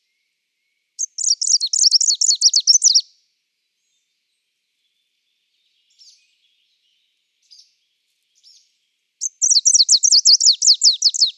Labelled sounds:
Greenish Warbler (Phylloscopus trochiloides)
- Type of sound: song